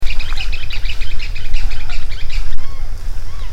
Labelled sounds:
Yellow Tyrannulet (Capsiempis flaveola)
- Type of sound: call
- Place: Reserva Ecológica de Guapi Açu (REGUA), RJ, Brazil
- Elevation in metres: 30
- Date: 2014-08-18 09:10